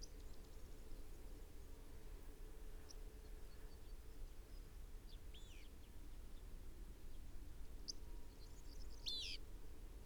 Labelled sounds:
Corn Bunting (Emberiza calandra)
- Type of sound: call